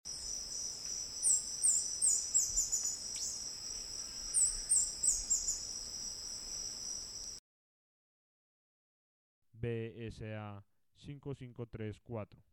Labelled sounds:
Reddish Hermit (Phaethornis ruber)
- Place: PNN Chiribiquete, cunaré- Amú, Colombia
- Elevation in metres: 350
- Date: 2001-01-02